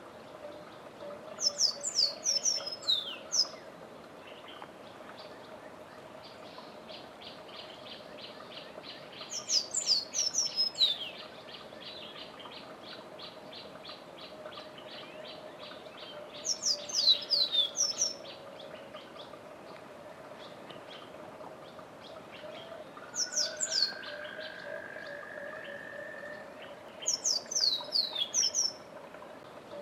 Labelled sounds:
Forest Canary (Crithagra scotops)
- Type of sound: song
- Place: Port Alfred, Western District, Eastern Cape, South Africa
- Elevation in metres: 140
- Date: 2019-08-10 11:00
- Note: Bird heard calling from a tree canopy in a forest over a small stream on a calm, warm morning in late winter